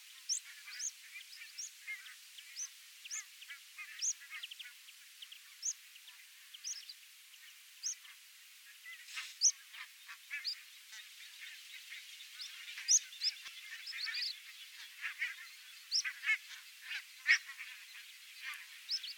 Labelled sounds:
European Rock Pipit (Anthus petrosus)
- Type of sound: call
- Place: Gedser, Kroghage, Denmark
- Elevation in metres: 2
- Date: 2017-11-04 09:29
- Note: Call from bird on migration. Filtering option 'high pass' used in Audacity. In addition, a volume increase applied. Cut away other species (when possible) where interval between calls are not necessarily true